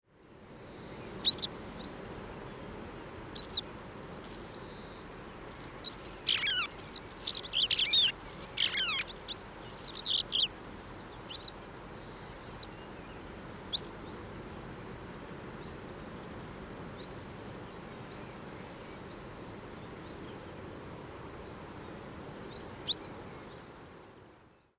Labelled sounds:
Western Yellow Wagtail (Motacilla flava)
- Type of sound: song
- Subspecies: iberiae
- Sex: male
- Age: adult
- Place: Marismas de Caldebarcos, Carnota, Galicia, Spain
- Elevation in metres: 0
- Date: 2023-04-15 16:00
- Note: A male walk on the Caldebarcos dunes ridges uttering short songs. A female is aside and another male behind